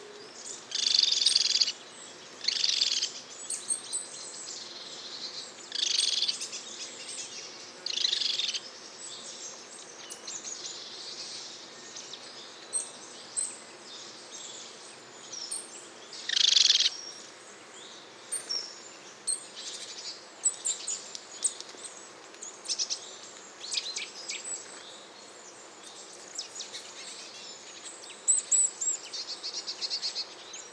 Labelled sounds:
European Crested Tit (Lophophanes cristatus)
- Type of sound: call, song, rolled dry trill
- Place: Gambaiseuil, Yvelines, Île-de-France, France
- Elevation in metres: 150
- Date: 2020-07-19 07:00